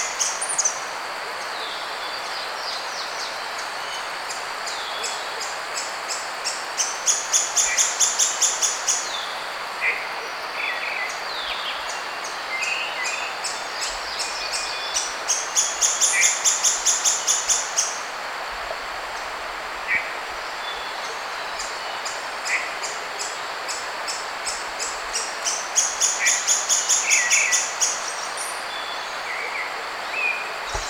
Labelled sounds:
Scaly-throated Foliage-gleaner (Anabacerthia variegaticeps)